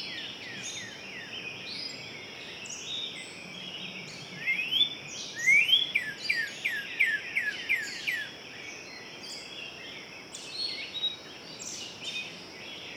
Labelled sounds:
Northern Cardinal (Cardinalis cardinalis)
- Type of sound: song